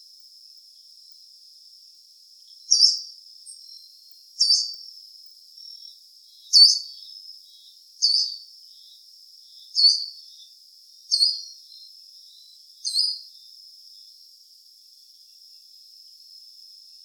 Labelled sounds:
Plain-brown Woodcreeper (Dendrocincla fuliginosa)
- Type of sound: call
- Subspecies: ridgwayi
- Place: Mindo (near San Carlos), Cantón San Miguel de Los Bancos, Pichincha, Ecuador
- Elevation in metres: 1400
- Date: 2023-08-19 18:30